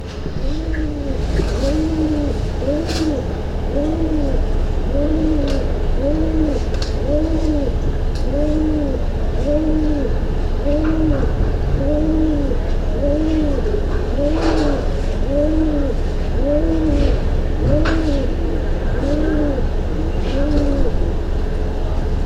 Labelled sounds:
Rock Dove (Columba livia)
- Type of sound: song
- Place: Ezor Akko (near Acre), Akko, North District, Israel
- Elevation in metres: 10
- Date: 2019-03-25 12:30